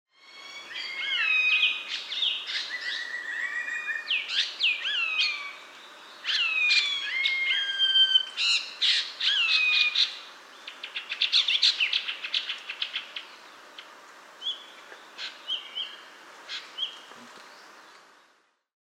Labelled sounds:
Ashy Drongo (Dicrurus leucophaeus)
- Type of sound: call
- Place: Eagle Nest, Lama camp area, Arrunachal Pradesh, India
- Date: 2018-03-30 16:00